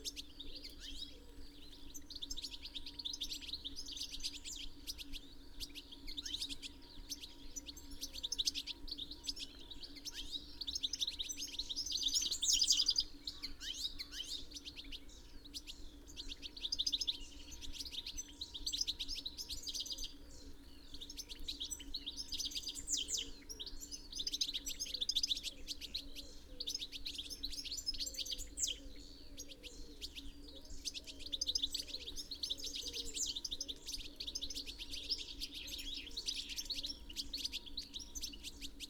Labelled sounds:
European Goldfinch (Carduelis carduelis)